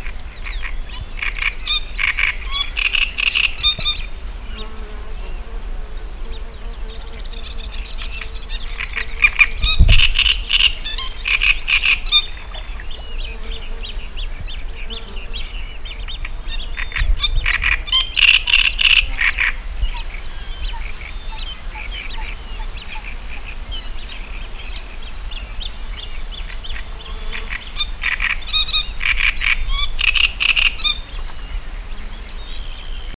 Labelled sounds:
Great Reed Warbler (Acrocephalus arundinaceus)
- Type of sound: song